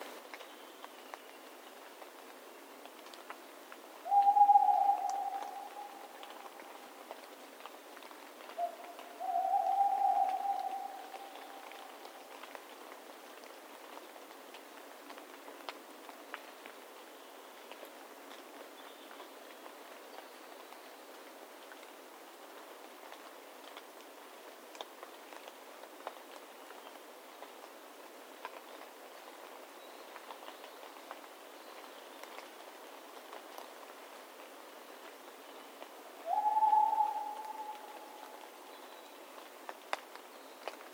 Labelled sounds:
Tawny Owl (Strix aluco)
- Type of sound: song
- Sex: male
- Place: Fischach (near Augsburg), Schwaben, Bayern, Germany
- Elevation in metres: 500
- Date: 2016-06-12 04:00
- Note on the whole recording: -song/call?...at rain!- > in beech wood -- sound was trapped .(hab.AA) ...vielen dank an 'katha u. max', die meinen recorder vorort brachten!